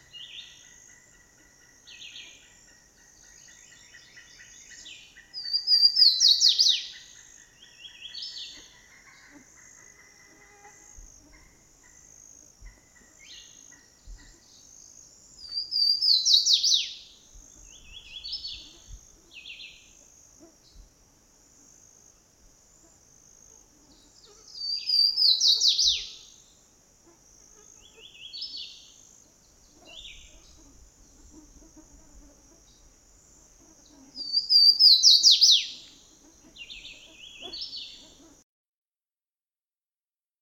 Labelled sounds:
Swainson's Warbler (Limnothlypis swainsonii)
- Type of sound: song